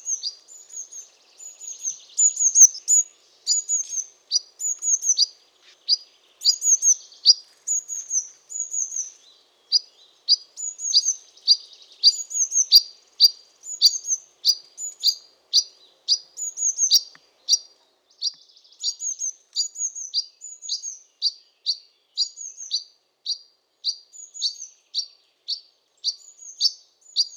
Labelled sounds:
European Pied Flycatcher (Ficedula hypoleuca)